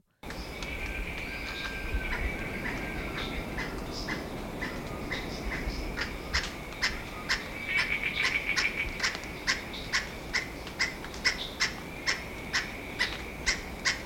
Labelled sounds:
White-throated Toucanet (Aulacorhynchus albivitta)
- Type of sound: song
- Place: Sisavita, Carrizal, Cucutilla, Norte de Santander, Colombia
- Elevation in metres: 2400
- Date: 2002-04-23